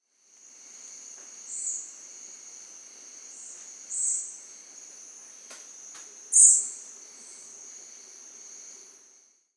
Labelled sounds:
Island Thrush (Turdus poliocephalus)
- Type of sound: flight call
- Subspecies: layardi
- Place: Pipeline track, Colo y Suva, Viti Levu, Fiji
- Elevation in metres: 200
- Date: 2017-04-02 07:30